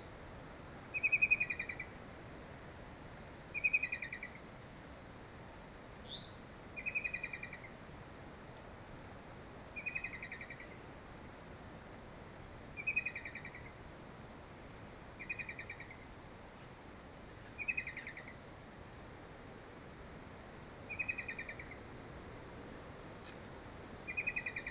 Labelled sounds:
Speckle-breasted Antpitta (Cryptopezus nattereri)
- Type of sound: call